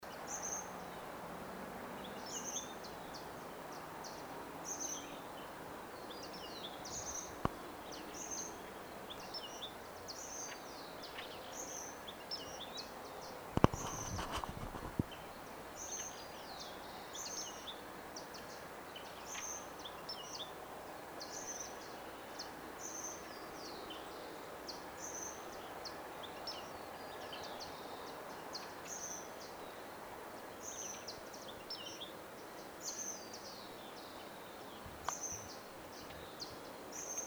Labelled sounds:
European Goldfinch (Carduelis carduelis)
- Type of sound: call, song
- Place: Vivero de Miramar, Miramar, Buenos Aires, Argentina
- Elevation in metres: 3
- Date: 2010-01-28